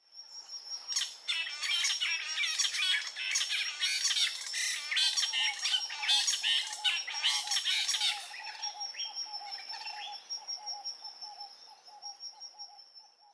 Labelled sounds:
Glossy-backed Drongo (Dicrurus divaricatus)
- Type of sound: song
- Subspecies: divaricatus
- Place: Djibelor, Ziguinchor, Casamance, Senegal
- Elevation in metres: 30
- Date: 2019-01-17 08:00